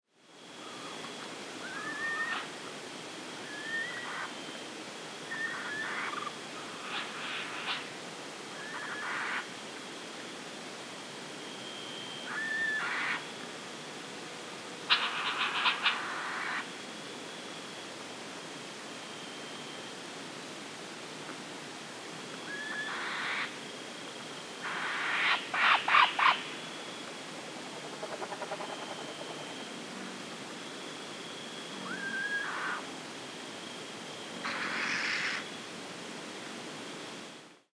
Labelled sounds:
Australian Owlet-nightjar (Aegotheles cristatus)
- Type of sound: call
- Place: Paroo Darling National Park, New South Wales, Australia
- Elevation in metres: 120
- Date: 2019-08-30 23:30
- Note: Squealing and rasping calls